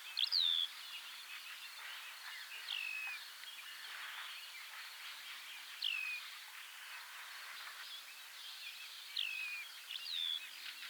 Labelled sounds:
Eurasian Skylark (Alauda arvensis)